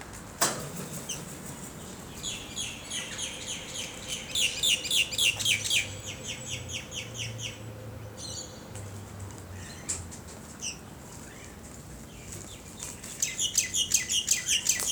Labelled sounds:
Australian White Ibis (Threskiornis molucca)
- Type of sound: call